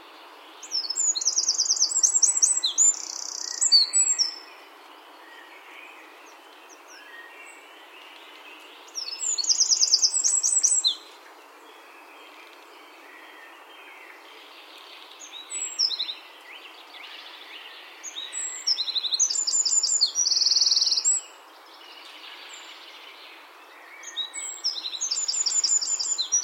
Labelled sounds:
Eurasian Wren (Troglodytes troglodytes)
- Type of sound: song